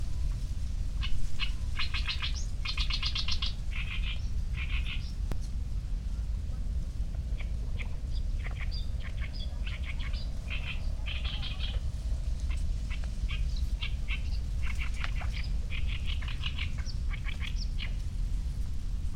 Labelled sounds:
Oriental Reed Warbler (Acrocephalus orientalis)
- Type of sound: song
- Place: Beijing, Beijing Shi, China
- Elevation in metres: 480
- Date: 2017-05-12 09:30
- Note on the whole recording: Same individual as in XC379648